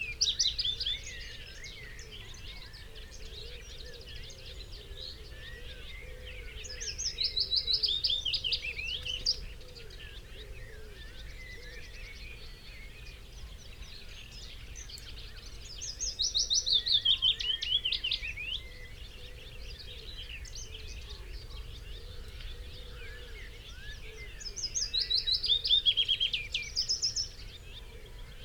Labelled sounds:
Willow Warbler (Phylloscopus trochilus)
- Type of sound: song